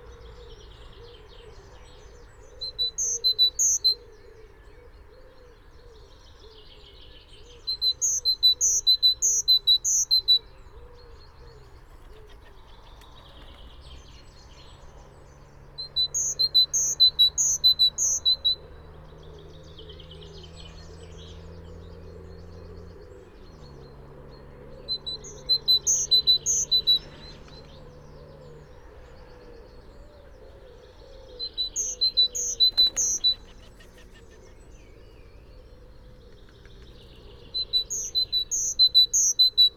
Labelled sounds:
Great Tit (Parus major)